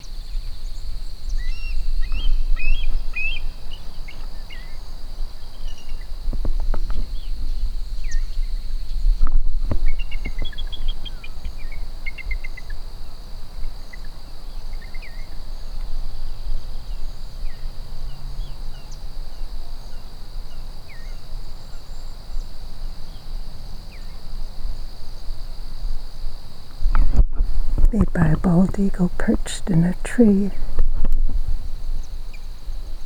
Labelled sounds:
Bald Eagle (Haliaeetus leucocephalus)
- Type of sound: call
- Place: Ogontz Bay Boat Launch, Delta County, Michigan, United States
- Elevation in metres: 180
- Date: 2022-08-26 08:30